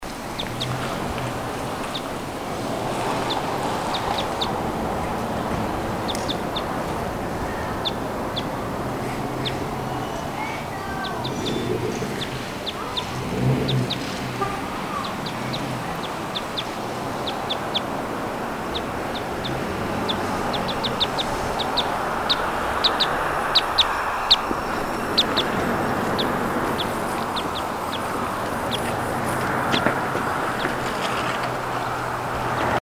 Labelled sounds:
Red Crossbill (Loxia curvirostra)
- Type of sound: call
- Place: New Found Gap, North Carolina, United States
- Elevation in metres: 1675
- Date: 2011-12-18
- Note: Lone female atop a hemlock on the ridge above the parking lot, took flight at the end right over the top of me then down the slope